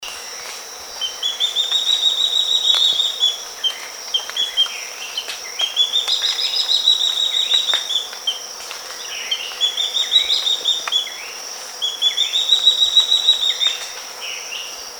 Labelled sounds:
Tiny Hawk (Accipiter superciliosus)
- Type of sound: canto
- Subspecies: superciliosus
- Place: Zona Rural, Parecis-RO, Rondônia, Brazil
- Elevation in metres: 325
- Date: 2013-12-03 06:15